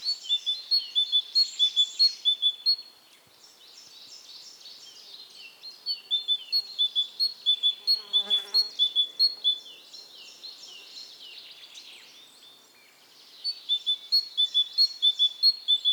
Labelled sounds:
Great Tit (Parus major)
- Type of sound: song